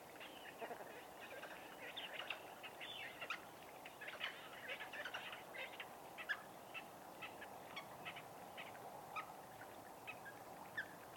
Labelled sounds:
Black-tailed Godwit (Limosa limosa)
- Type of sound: call